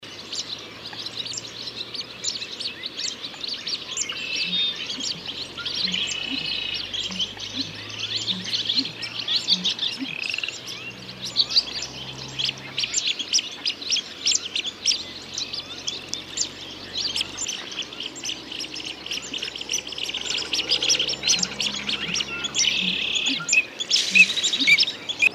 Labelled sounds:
Blue-winged Teal (Spatula discors)
- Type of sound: interaction calls
- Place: Crow Valley Campground, Pawnee Grasslands, CO, United States
- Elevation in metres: 1500
- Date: 2014-06-04 04:48
- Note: several pairs interacting on the water; not sure of social context (courtship?)